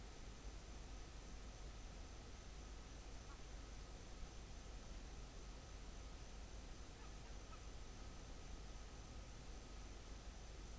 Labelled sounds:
Eurasian Bittern (Botaurus stellaris)
- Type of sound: nocturnal flight call
- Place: Hov, Uppsala, Uppsala län, Sweden
- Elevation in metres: 30
- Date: 2020-04-21 03:35
- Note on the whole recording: 00:12, 01:25